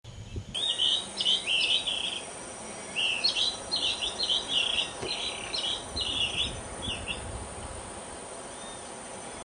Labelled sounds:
Plumbeous Rail (Pardirallus sanguinolentus)
- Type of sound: song
- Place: Minas, Uruguay
- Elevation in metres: 00
- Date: 2007-01-04 18:50